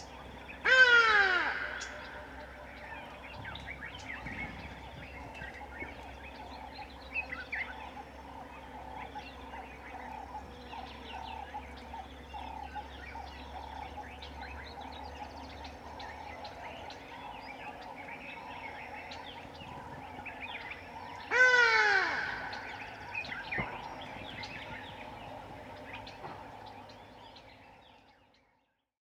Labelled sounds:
Hadada Ibis (Bostrychia hagedash)
- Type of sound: call